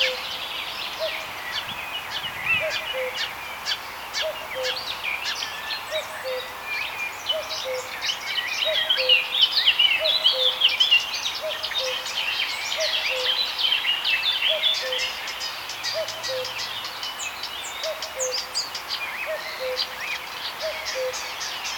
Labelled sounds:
Common Cuckoo (Cuculus canorus)
- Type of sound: song